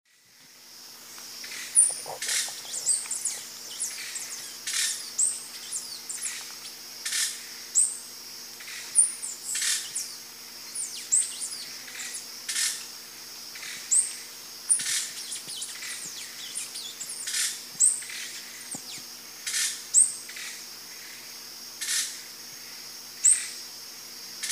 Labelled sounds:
Blue Dacnis (Dacnis cayana)
- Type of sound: call, song
- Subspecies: glaucogularis
- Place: Loreto: 3 km SE of Jeberos, Peru
- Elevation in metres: 165
- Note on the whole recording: Moore et al. 2013: Bird Sounds of Ecuador DVD 6 birds. Edited